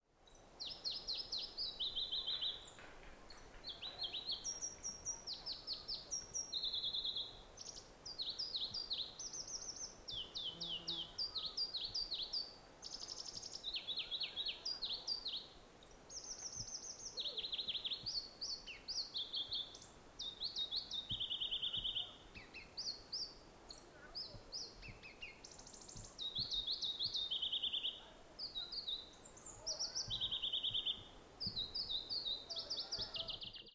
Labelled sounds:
Pallas's Leaf Warbler (Phylloscopus proregulus)
- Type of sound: song
- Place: Tovkhon Khiid, Mongolia
- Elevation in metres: 2200
- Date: 2019-07-17 13:30